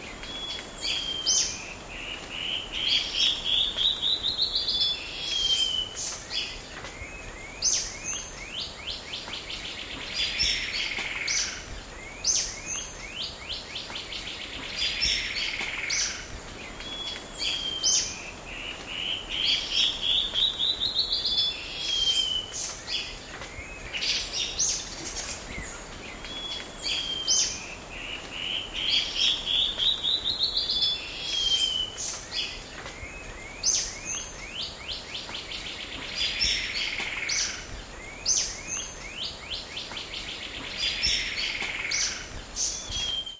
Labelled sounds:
Dusky-throated Antshrike (Thamnomanes ardesiacus)
- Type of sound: song